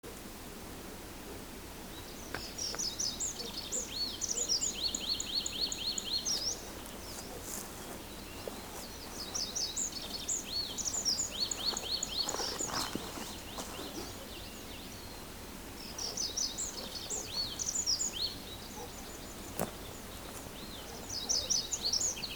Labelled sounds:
Olive-backed Pipit (Anthus hodgsoni)
- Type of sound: song
- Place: Khonuu, Momskiy Natsional'nyy Ulus, Respublika Sakha (Yakutiya), Russian Federation
- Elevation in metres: 200
- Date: 2021-06-05 01:30